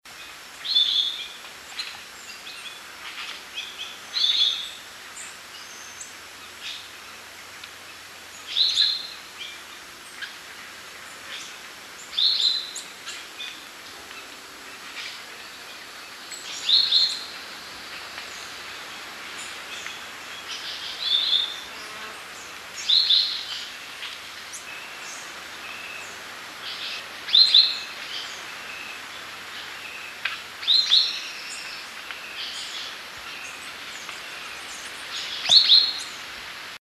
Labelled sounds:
Violaceous Euphonia (Euphonia violacea)
- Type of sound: call
- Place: Estação Ecológica de Murici, Murici, Alagoas, Brazil
- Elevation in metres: 580
- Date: 2007-04-20 10:32
- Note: DCB 579-6g